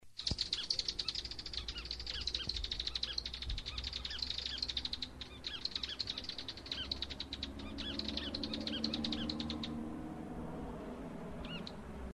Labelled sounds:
Great Spinetail (Synallaxis hypochondriaca)
- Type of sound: call, song
- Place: Near San Marcos, Cajamarca, Peru
- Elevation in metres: 2460
- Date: 2006-06-25 09:30